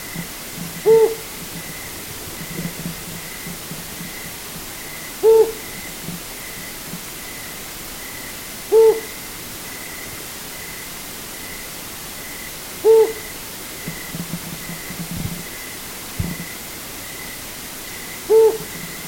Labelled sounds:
Flammulated Owl (Psiloscops flammeolus)
- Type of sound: call